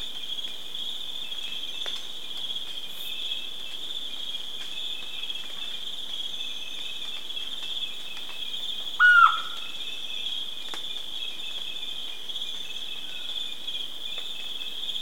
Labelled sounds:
Sao Tome Scops Owl (Otus hartlaubi)